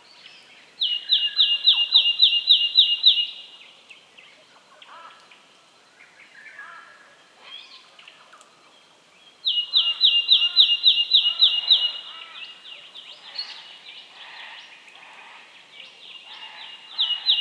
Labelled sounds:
Leaden Flycatcher (Myiagra rubecula)
- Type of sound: song